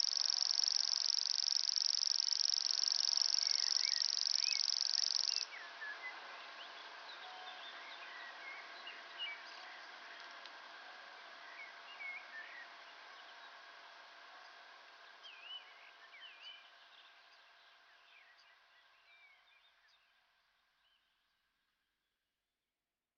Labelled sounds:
Common Grasshopper Warbler (Locustella naevia)
- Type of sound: song